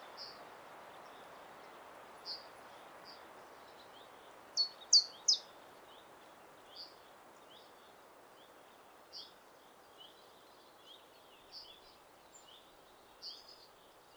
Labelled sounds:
Common Chiffchaff (Phylloscopus collybita)
- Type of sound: song